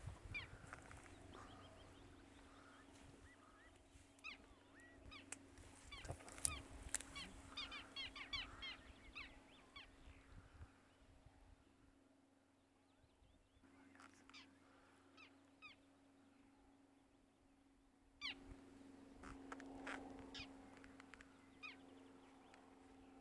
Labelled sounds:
Little Gull (Hydrocoloeus minutus)
- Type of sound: flight call
- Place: Chyżne, nowotarski, małopolskie, Slovakia
- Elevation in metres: 600
- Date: 2016-04-23 16:00
- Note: about 15 individual flock